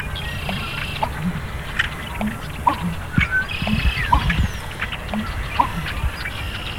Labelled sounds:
American Bittern (Botaurus lentiginosus)